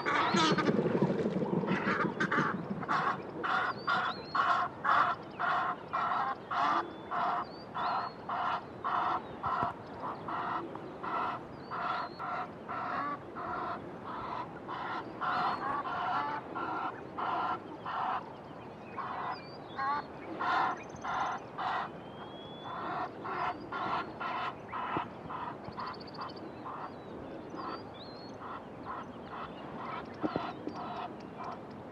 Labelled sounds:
Egyptian Goose (Alopochen aegyptiaca)
- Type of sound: call